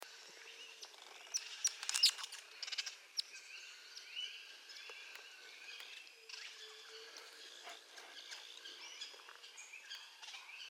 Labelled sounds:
Plain-capped Starthroat (Heliomaster constantii)
- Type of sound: call, flight-chase calls
- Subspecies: pinicola
- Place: Pichilingue Road, Sinaloa, Mexico
- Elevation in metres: 200
- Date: 2019-04-18 06:34